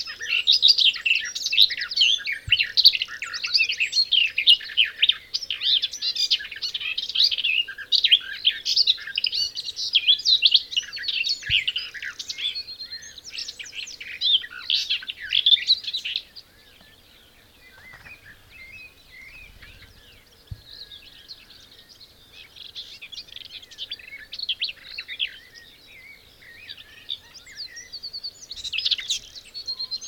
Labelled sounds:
Garden Warbler (Sylvia borin)
- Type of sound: song